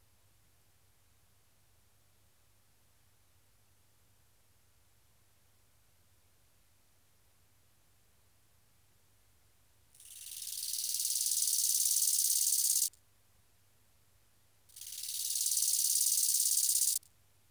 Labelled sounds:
Chorthippus biguttulus
- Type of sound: calling song